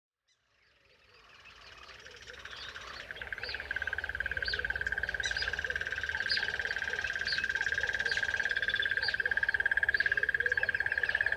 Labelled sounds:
Crested Barbet (Trachyphonus vaillantii)
- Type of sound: song
- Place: Northern Tuli Game Reserve, Botswana
- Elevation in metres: 550
- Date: 2023-09-10 07:00